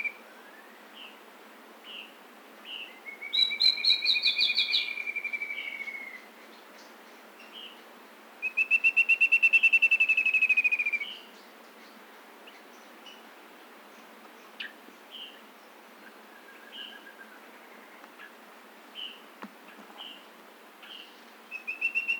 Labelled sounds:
Dull-mantled Antbird (Sipia laemosticta)
- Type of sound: Loudsong (natural)